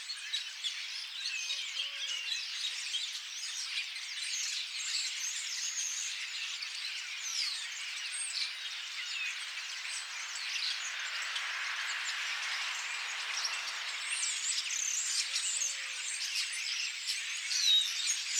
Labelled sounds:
Common Starling (Sturnus vulgaris)